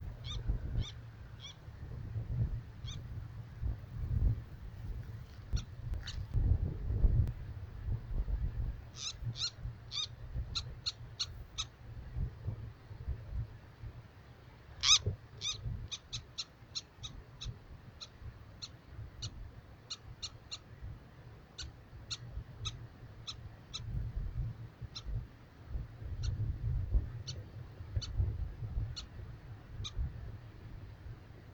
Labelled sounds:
Yellow-billed Tern (Sternula superciliaris)
- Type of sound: call, song
- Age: adult
- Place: Bancos de arena del Caraballo, Colón Department, Entre Rios, Argentina
- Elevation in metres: 0
- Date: 2019-09-30 19:30